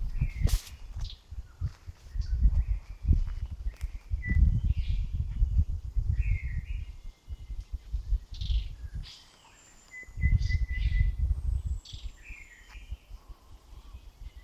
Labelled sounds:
Rufous-fronted Babbler (Cyanoderma rufifrons)
- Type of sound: song